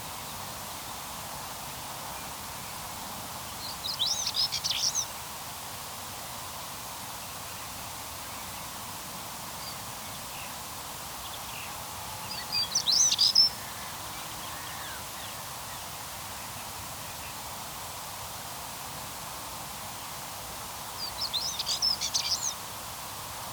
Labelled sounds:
European Stonechat (Saxicola rubicola)
- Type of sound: song